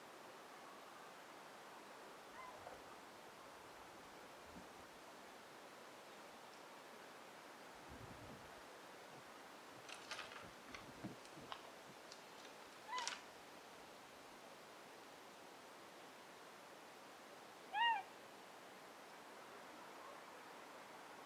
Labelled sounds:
Tundra Swan (Cygnus columbianus)
- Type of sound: alarm call, flight call, nocturnal flight call
- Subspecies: bewickii
- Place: Great Britain (near Wallington), Greater London, England, United Kingdom
- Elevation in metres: 80
- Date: 2021-02-18 01:38
- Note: 3 calls of a Bewick's Swan sound recorded over my South London garden at 01:38 - recorded using Tascam DR-05x recorder and Depusheng Shotgun mic. Uneditted